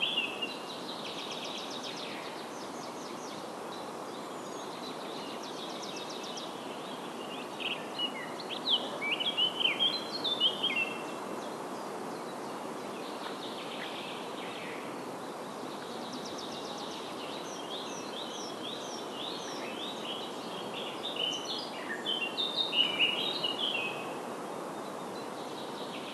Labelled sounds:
Song Thrush (Turdus philomelos)
- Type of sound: song